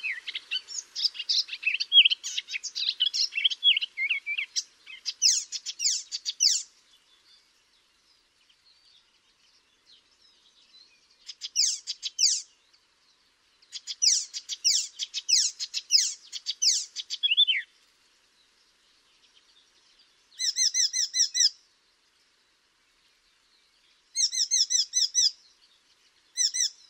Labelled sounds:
Icterine Warbler (Hippolais icterina)
- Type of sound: song